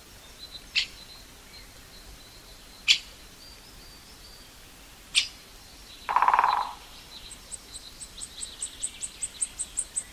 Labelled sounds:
Wood Warbler (Phylloscopus sibilatrix)